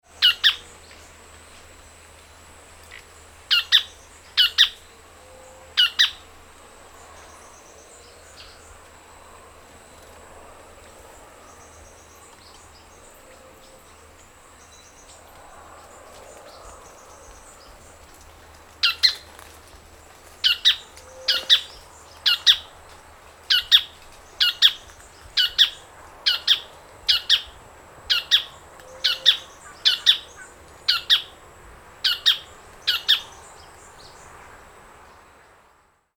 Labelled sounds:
Hoary-throated Spinetail (Synallaxis kollari)
- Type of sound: song
- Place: Urariquera bridge, north of Boa Vista, Brazil
- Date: 2010-11-21